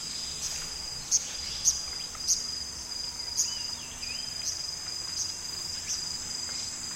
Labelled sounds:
Yellow-rumped Flowerpecker (Prionochilus xanthopygius)
- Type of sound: call
- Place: Menanggol tributary, Lower Kinabatangan River, Sabah, Borneo, Malaysia
- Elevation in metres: 10
- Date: 2013-08-21 08:00